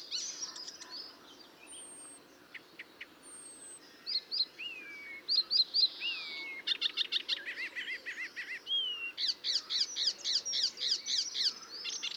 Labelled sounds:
Icterine Warbler (Hippolais icterina)
- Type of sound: song